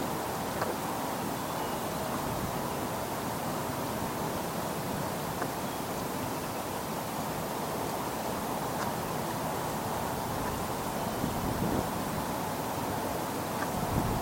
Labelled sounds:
Brant Goose (Branta bernicla)